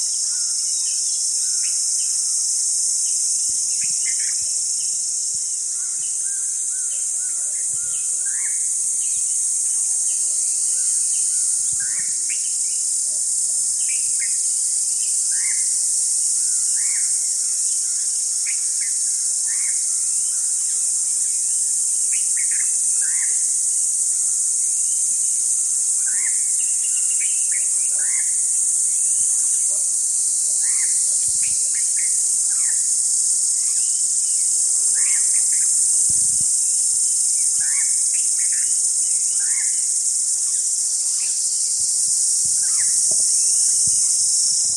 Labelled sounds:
Black-hooded Oriole (Oriolus xanthornus)
- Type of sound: call